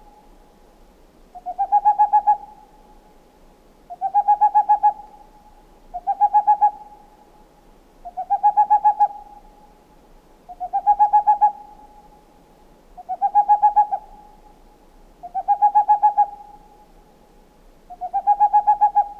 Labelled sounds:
Boreal Owl (Aegolius funereus)
- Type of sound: song